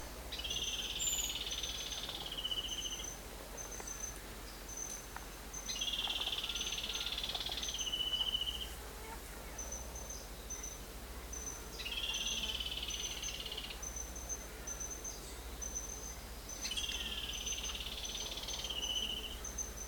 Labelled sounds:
Trilling Gnatwren (Ramphocaenus melanurus)
- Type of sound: song
- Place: Tikal National Park, old airstrip, Peten, Guatemala
- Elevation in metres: 240
- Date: 2016-12-18 07:00